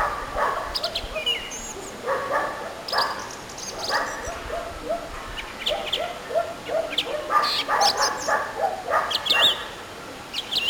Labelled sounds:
Song Thrush (Turdus philomelos)
- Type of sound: song